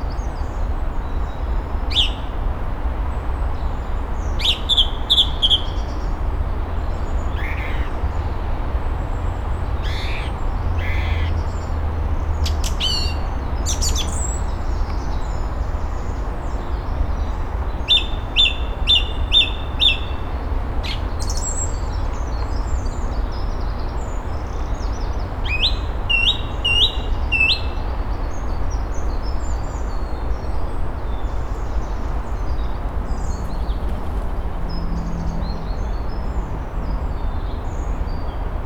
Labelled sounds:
Song Thrush (Turdus philomelos)
- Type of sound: song